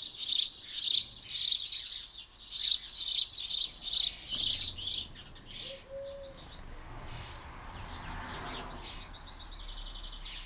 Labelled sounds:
House Sparrow (Passer domesticus)
- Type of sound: call